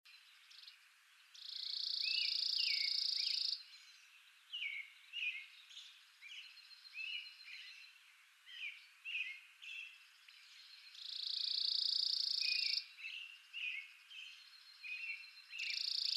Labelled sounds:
Chipping Sparrow (Spizella passerina)
- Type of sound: song
- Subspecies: arizonae
- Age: adult
- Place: Wheeler Peak CG, Great Basin NP, Nevada, United States
- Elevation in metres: 3000
- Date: 2018-06-08 04:45
- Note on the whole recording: not seen; singing from fairly low inside a dense spruce tree; interval shortened at 1:04, progressively better, perhaps best after 2:20; wind and water heavily filtered